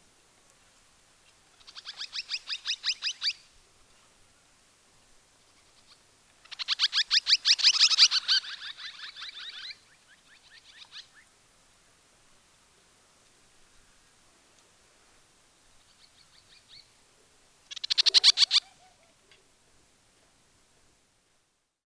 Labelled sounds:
Scissor-tailed Kite (Chelictinia riocourii)
- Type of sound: call